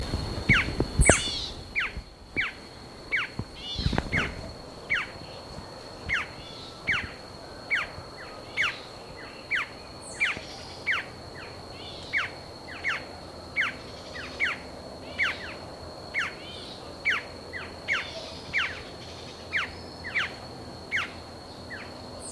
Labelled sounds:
Plain Antvireo (Dysithamnus mentalis)
- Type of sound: call
- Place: Alta Floresta Eventos - Av. Samambaia Campus UFGO., Brazil
- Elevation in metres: 800
- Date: 2016-05-07 08:30